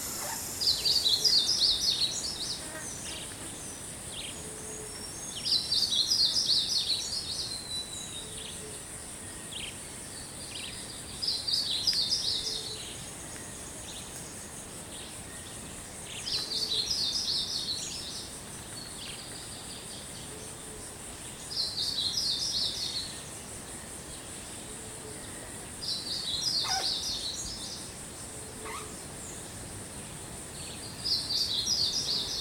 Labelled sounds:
Blackish-blue Seedeater (Amaurospiza moesta)
- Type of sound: song